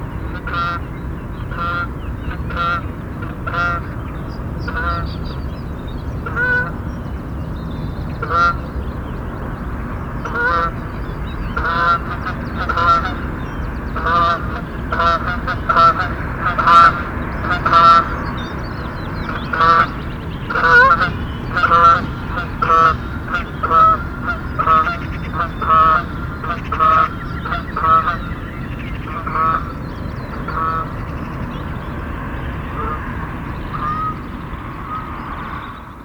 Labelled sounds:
Canada Goose (Branta canadensis)
- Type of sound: flight call
- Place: Houghton Regis, Central Bedfordshire, England, United Kingdom
- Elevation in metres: 120
- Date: 2000-04-15
- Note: Canada goose flight calls ... not filtered ... parabolic ... downloaded in mono ... back ground noise ... recorded early morning